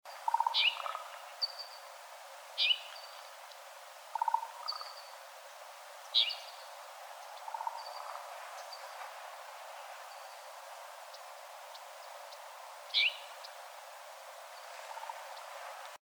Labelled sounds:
Northern Raven (Corvus corax)
- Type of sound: call
- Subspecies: clarionensis
- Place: Catavina, Baja California, Mexico
- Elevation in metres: 500
- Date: 2001-03-04 08:30
- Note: giving two-parted guttural rattles